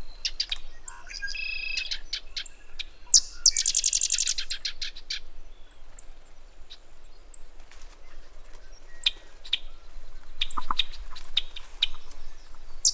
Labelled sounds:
Sedge Wren (Cistothorus stellaris)